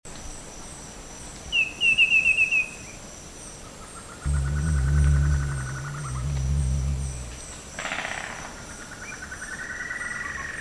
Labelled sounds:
Black-capped Becard (Pachyramphus marginatus)